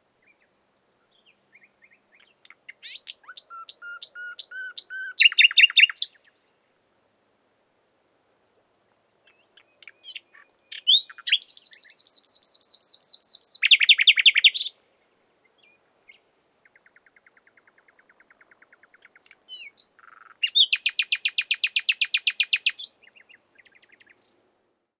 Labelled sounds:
Common Nightingale (Luscinia megarhynchos)
- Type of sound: song